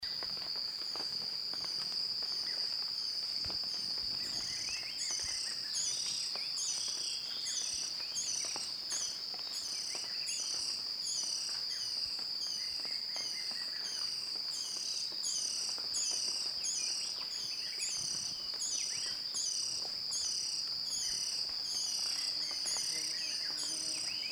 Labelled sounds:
Violet-bellied Hummingbird (Chlorestes julie)
- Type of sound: call, song
- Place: El Caucho Biological Station, Tumbes, Peru
- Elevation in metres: 580
- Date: 2009-06-13 06:35
- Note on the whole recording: Natural vocalizations from a male perched about 8m up in midstory of balsa tree on dead branches below main branches of tree in semi-humid forest. Descending calls were given as it hovered; a second bird in the background (chase at end?)